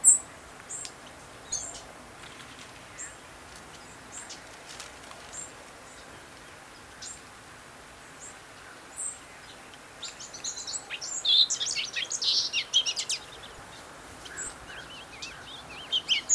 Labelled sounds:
Song Sparrow (Melospiza melodia)
- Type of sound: song